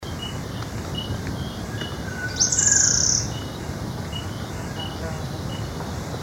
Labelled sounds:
Yellow-bellied Chat-Tyrant (Silvicultrix diadema)
- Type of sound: call
- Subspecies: gratiosa
- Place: Pichincha: Tandayapa ridge 3 km SSW Tandayapa, Ecuador
- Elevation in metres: 2250
- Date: 1997-12-27 06:00